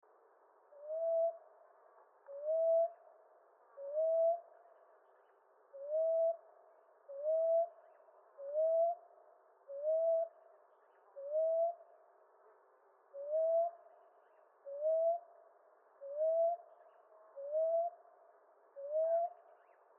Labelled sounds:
Common Ground Dove (Columbina passerina)
- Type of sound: song
- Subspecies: pallescens
- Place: San Bernardino National Wildlife Refuge, Cochise County, Arizona, United States
- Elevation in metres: 1100
- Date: 2020-05-31 09:35